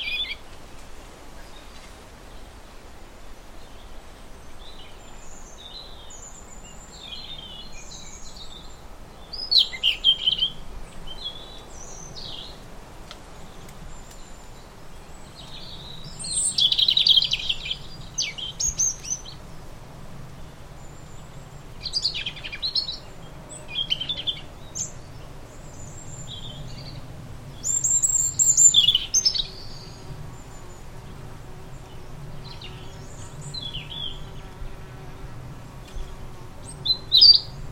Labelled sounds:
European Robin (Erithacus rubecula)